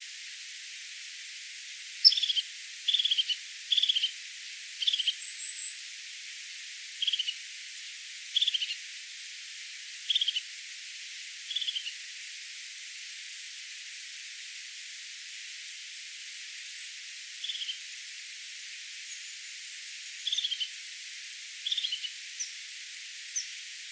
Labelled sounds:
European Crested Tit (Lophophanes cristatus)
- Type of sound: alarm call
- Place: Augsburg, Siebentischwald, Siebenbrunner Quellflur, Germany
- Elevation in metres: 500
- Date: 2012-12-06 08:00